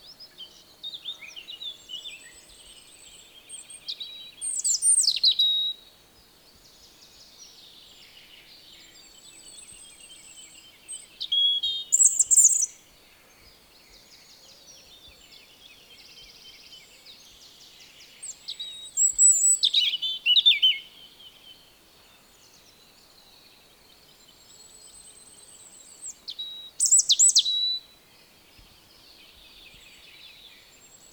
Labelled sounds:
European Robin (Erithacus rubecula)
- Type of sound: song